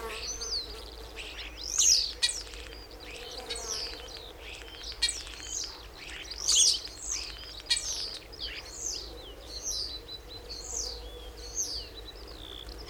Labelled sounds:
Common Starling (Sturnus vulgaris)
- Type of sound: song